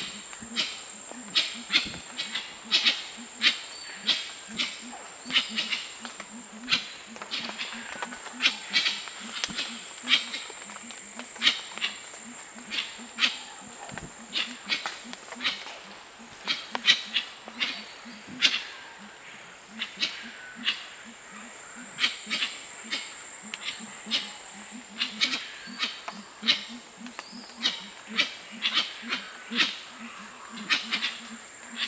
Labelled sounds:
Grey-winged Trumpeter (Psophia crepitans)